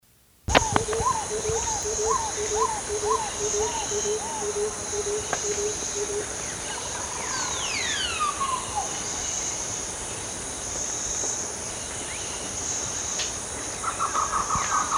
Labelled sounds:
Black-tailed Trogon (Trogon melanurus)
- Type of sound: call, song
- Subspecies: eumorphus
- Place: Pastaza: Kapawi area, left bank Río Pastaza, Ecuador
- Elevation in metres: 200
- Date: 1996-10-25 7:10